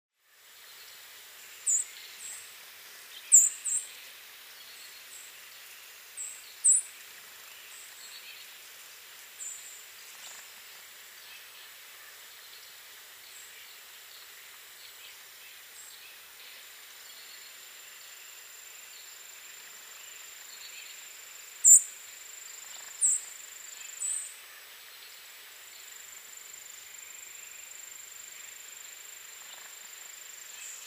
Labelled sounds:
White-throated Sparrow (Zonotrichia albicollis)
- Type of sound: call
- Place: Mammoth Cave National Park, Kentucky, United States
- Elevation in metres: 280
- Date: 2014-11-07 10:07
- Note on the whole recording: "pink" and "seet" calls large active flock in weedy open area surrounded by forest I saw the birds but didn't witness any of the calls